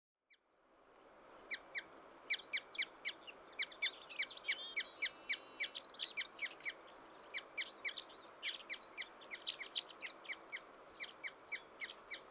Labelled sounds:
Red Crossbill (Loxia curvirostra)
- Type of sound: call, excitement call
- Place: Stange, Hedmark, Norway
- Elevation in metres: 150
- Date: 2019-05-03 13:27